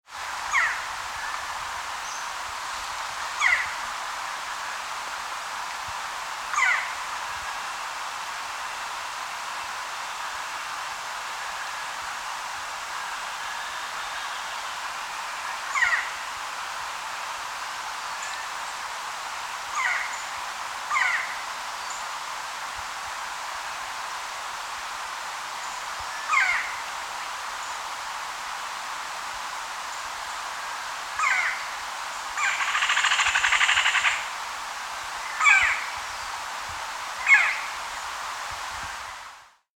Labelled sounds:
Powerful Woodpecker (Campephilus pollens)
- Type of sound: call
- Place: R.N. Rio Blanco, Caldas, Colombia
- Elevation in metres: 2600
- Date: 2009-12-30 10:00